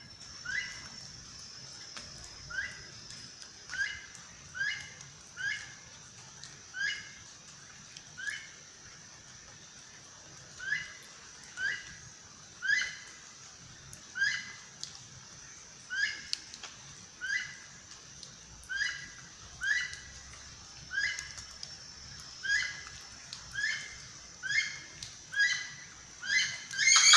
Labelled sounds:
Grey-headed Chachalaca (Ortalis cinereiceps)
- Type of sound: song
- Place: El Valle de Antón, Coclé Province, Panama
- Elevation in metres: 600
- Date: 2020-10-22 16:31
- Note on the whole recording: Singing from near the top of the forest canopy. Loudest songs at 0:25 and 0:47